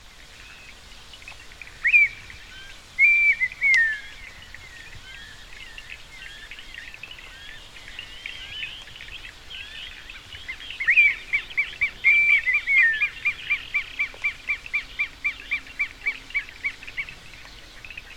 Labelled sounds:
Red-winged Tinamou (Rhynchotus rufescens)
- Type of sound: song
- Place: Aparados da Serra, Rio Grande do Sul, Brazil
- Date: 2005-08-05 17:00
- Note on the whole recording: ID certainty 100%. (Archiv. tape 381 side A track 13 seq. B)